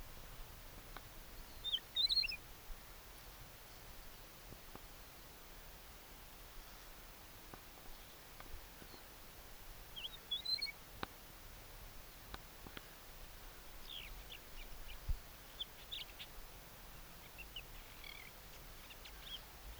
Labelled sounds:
Large-billed Lark (Galerida magnirostris)
- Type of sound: call